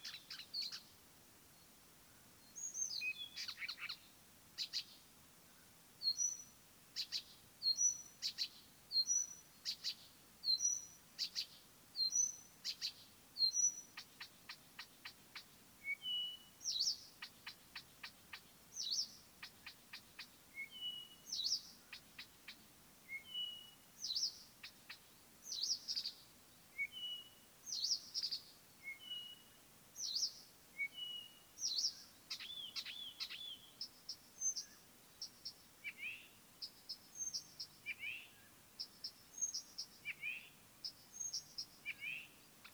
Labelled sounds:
Blyth's Reed Warbler (Acrocephalus dumetorum)
- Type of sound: song